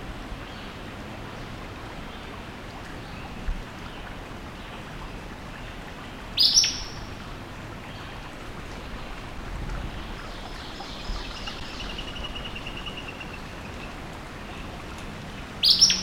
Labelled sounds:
Acadian Flycatcher (Empidonax virescens)
- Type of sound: song